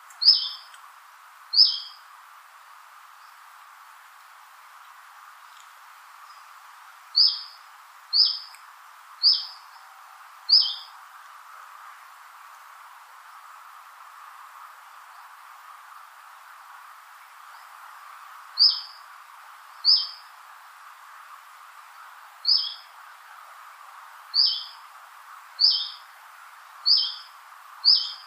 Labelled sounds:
Common Chiffchaff (Phylloscopus collybita)
- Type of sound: call